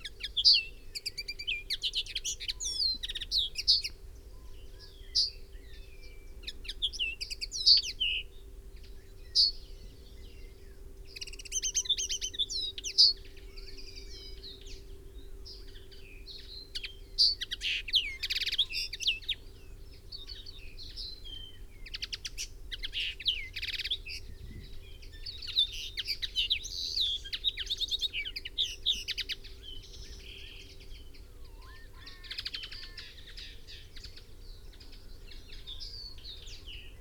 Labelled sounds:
Common Linnet (Linaria cannabina)